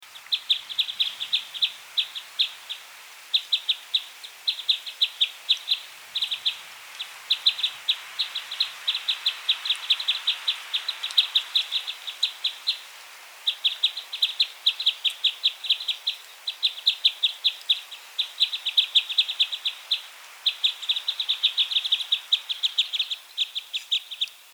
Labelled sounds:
Red Crossbill (Loxia curvirostra)
- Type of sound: flight call
- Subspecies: balearica
- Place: Gorg Blau, Mallorca, Spain
- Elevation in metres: 750
- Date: 2019-08-09